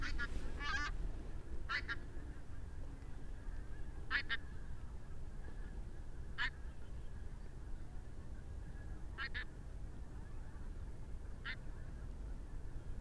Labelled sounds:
Greylag Goose (Anser anser)
- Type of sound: call, flight call
- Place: Budle Bay, Northumberland, England, United Kingdom
- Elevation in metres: 0
- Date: 2019-11-02 08:03